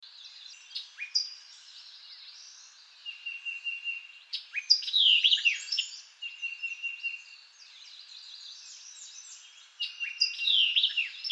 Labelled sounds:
White-eyed Vireo (Vireo griseus)
- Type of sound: dawn song
- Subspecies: griseus
- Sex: male
- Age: adult
- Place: Pulltite Campground, Ozark National Scenic Riverways, Missouri, United States
- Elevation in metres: 240
- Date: 2023-05-22 05:30
- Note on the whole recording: not seen; song at dawn; louder after 0:47